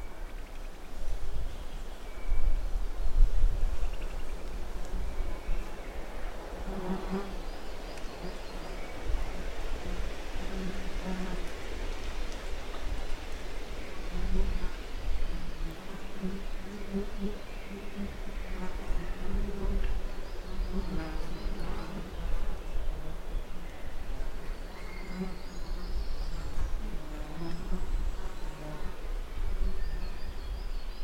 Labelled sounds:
Hazel Grouse (Tetrastes bonasia)
- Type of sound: call